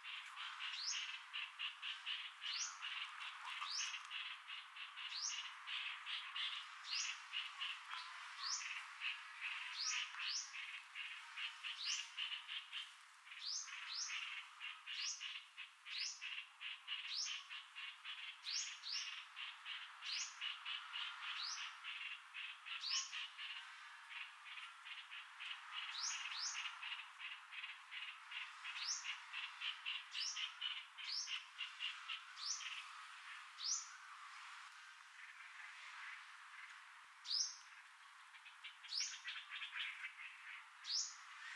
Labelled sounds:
Streak-eared Bulbul (Pycnonotus conradi)
- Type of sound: call